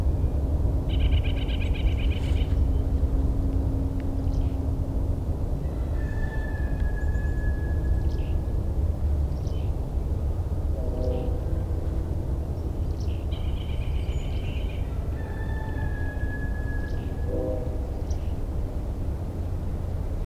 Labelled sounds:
White-breasted Nuthatch (Sitta carolinensis)
- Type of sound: song
- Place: Missoula, Missoula County, Montana, United States
- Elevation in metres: 950
- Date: 2016-03-04 12:05